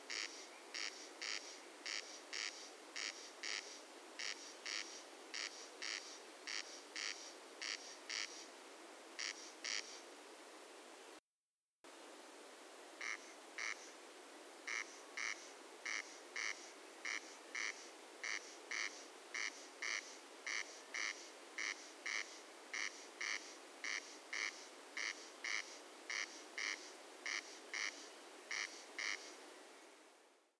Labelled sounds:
Corn Crake (Crex crex)
- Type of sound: song